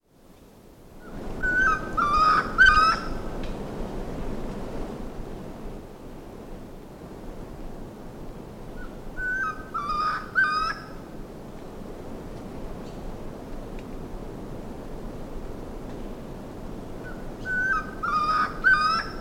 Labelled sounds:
Chestnut-crowned Antpitta (Grallaria ruficapilla)
- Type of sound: song
- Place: Huila, San Agustín, Reserva Los Yalcones, Cerca a la casa de la Reserva, Colombia
- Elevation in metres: 2500
- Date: 2004-08-18 7:38